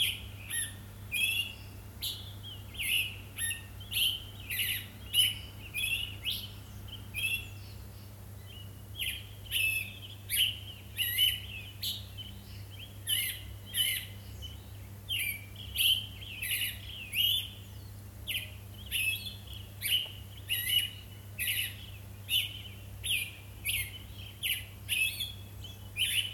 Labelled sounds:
Austral Thrush (Turdus falcklandii)
- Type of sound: song